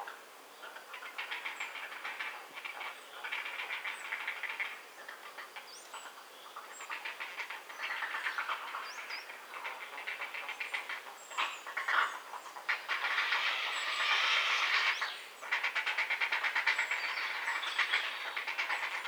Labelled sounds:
Grey Heron (Ardea cinerea)
- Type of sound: begging call